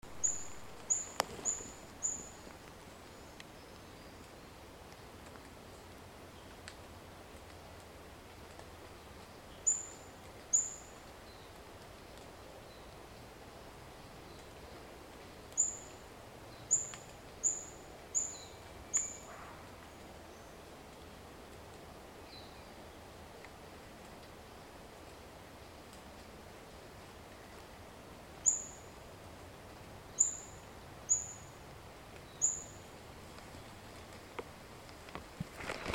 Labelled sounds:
Rufous Fantail (Rhipidura rufifrons)
- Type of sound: call
- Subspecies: intermedia
- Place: Cassowary House, Kuranda, Queensland, Australia
- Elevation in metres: 360
- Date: 2014-05-11 07:30
- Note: The typical high-pitched contact call, this species is a winter visitor here, arrives in early May, maybe dispersing from higher altitudes or coming up from the south